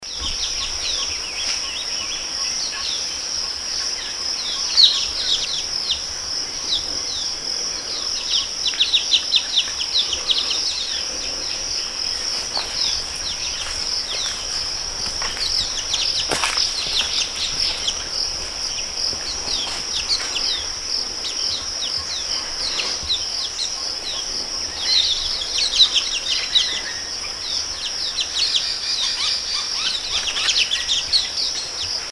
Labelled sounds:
Forest White-eye (Zosterops stenocricotus)
- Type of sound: call
- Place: Mount Cameroon, Cameroon
- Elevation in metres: 1250
- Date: 2012-03-27